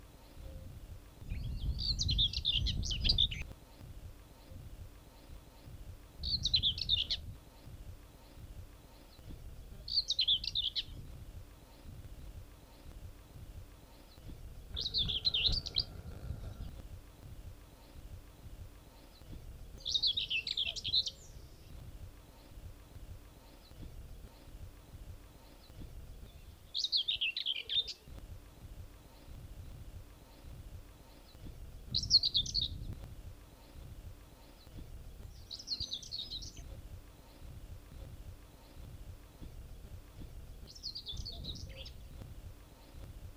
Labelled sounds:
Common Whitethroat (Curruca communis)
- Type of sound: song
- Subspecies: communis
- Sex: male
- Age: adult
- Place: Lexmond, Vijfheerenlanden, Zuid-Holland, Netherlands
- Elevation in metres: 0
- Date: 2020-05-17 08:20